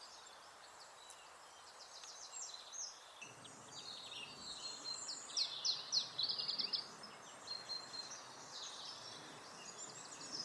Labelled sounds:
Iberian Chiffchaff (Phylloscopus ibericus)
- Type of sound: song